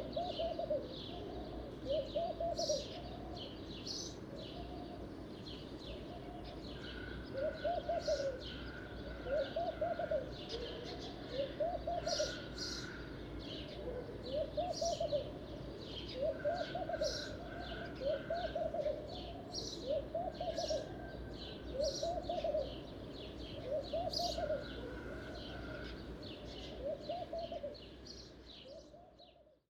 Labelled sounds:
Laughing Dove (Spilopelia senegalensis)
- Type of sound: song